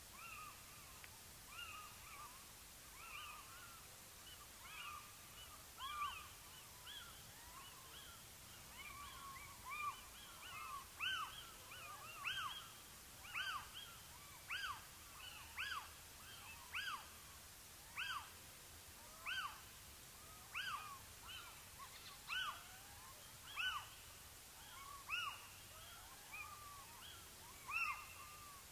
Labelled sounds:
Little Owl (Athene noctua)